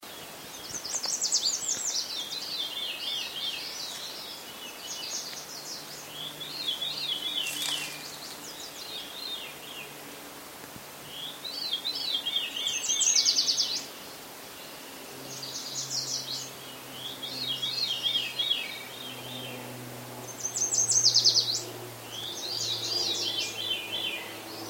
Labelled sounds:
Veery (Catharus fuscescens)
- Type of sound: song
- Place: Bashakill, Sullivan, New York, United States
- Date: 2013-05-27 17:10